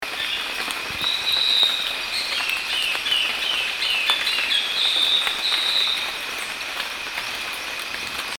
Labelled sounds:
White-bellied Parrot (Pionites leucogaster)
- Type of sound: canto
- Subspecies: xanthurus
- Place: Abunã - Transecto 11 - ME, Porto Velho-RO, Rondônia, Brazil
- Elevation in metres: 115
- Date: 2015-11-02 06:25
- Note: habitat:Amazônia - Terra Firme; recorder:Sony PCM-M10; microphone:Não; volume setting:6.; weather:Chuva